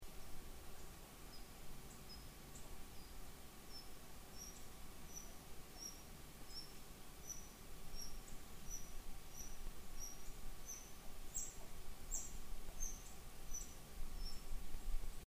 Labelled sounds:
Amethyst-throated Mountaingem (Lampornis amethystinus)
- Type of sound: call
- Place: Cerro del Huitepec, San Cristobal de las Casas, Chiapas, Mexico
- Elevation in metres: 2600
- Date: 2010-01-20